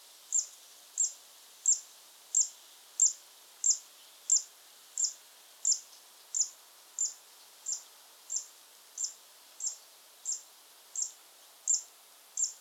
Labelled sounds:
Zitting Cisticola (Cisticola juncidis)
- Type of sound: song